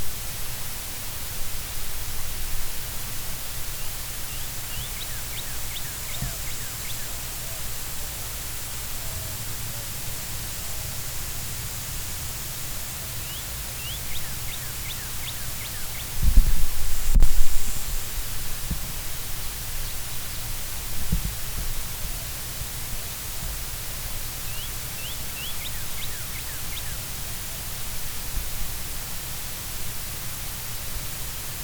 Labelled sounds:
Northern Cardinal (Cardinalis cardinalis)
- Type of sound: song
- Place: Big Bend National Park, Brewster County, Texas, United States
- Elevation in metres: 550
- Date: 2016-06-01 9:53
- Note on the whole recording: Recording edits: normalized to -1.0 db. Removed narration and disruptive sounds